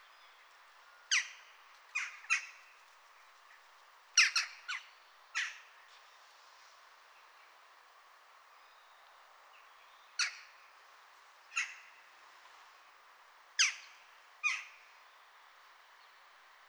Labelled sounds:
Western Jackdaw (Coloeus monedula)
- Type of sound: call